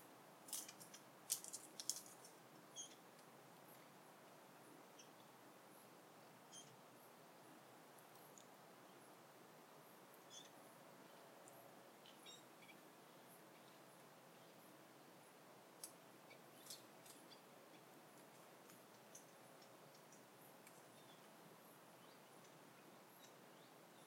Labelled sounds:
Eurasian Blackcap (Sylvia atricapilla)